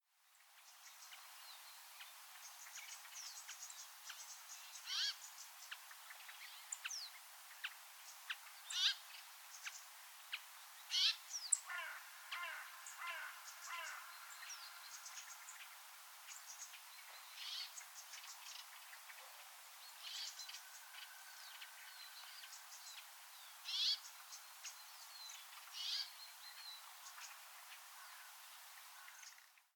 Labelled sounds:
Brambling (Fringilla montifringilla)
- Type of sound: call
- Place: Hällögern; Västerbotten, Sweden
- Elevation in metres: 5
- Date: 2019-10-02 07:00